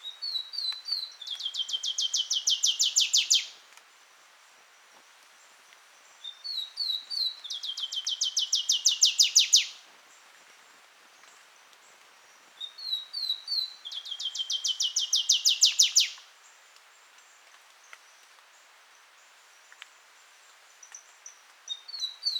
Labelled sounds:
Buff-rumped Warbler (Myiothlypis fulvicauda)
- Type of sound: song